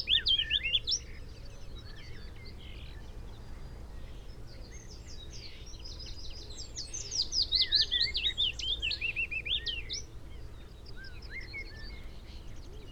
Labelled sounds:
Willow Warbler (Phylloscopus trochilus)
- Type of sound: song